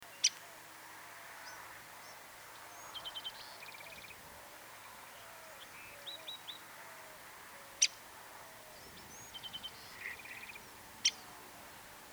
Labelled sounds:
Ladder-backed Woodpecker (Dryobates scalaris)
- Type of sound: call
- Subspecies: cactophilus
- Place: 66th Ave/Tyler Street, Thermal, Riverside County, California, United States
- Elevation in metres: -40
- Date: 2015-05-13 07:00